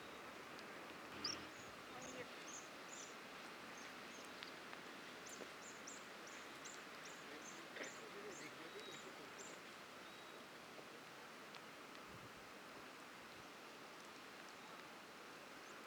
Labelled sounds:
European Rock Pipit (Anthus petrosus)